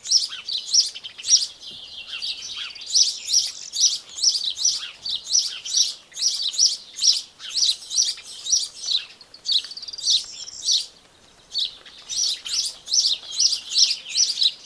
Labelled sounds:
House Sparrow (Passer domesticus)